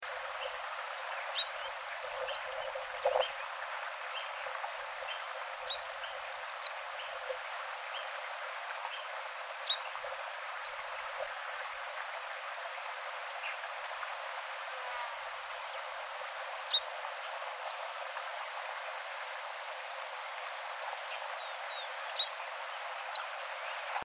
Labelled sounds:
Pampa Finch (Embernagra platensis)
- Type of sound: song
- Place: Serra da Canastra, Minas Gerais, Brazil
- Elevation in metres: 1500
- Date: 2015-12-20 08:00